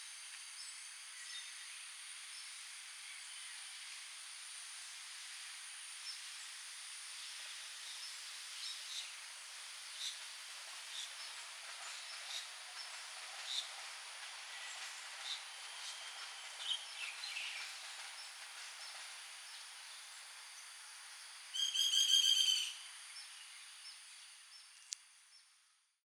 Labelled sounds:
Rufous Woodpecker (Micropternus brachyurus)
- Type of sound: call